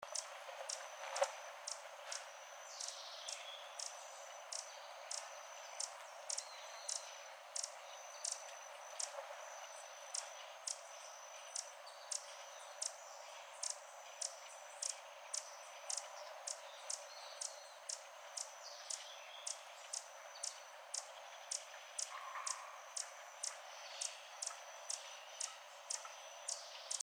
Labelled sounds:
Glittering-throated Emerald (Amazilia fimbriata)
- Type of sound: call
- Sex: male
- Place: Ilha Marchantaria, south of Manaus, Brazil
- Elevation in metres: 10
- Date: 2012-03-31 07:30